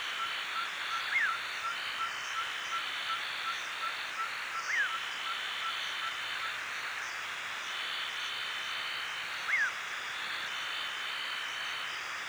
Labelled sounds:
Pygmy Nightjar (Nyctipolus hirundinaceus)
- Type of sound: call, song
- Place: Açude Vira Brejú, Pau Ferro, Petrolina, Pernambuco, Brazil
- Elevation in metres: 400
- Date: 1998-02-07 18:55